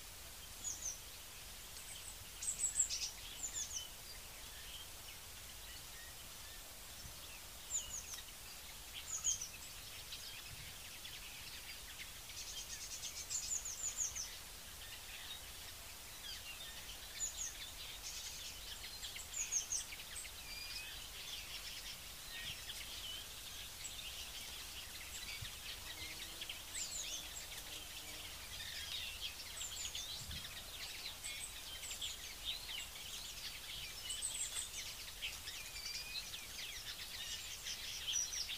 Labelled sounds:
Common Linnet (Linaria cannabina)